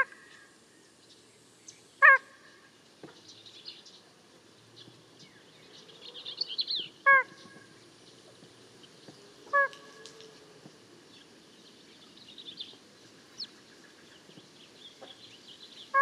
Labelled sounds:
Pied-billed Grebe (Podilymbus podiceps)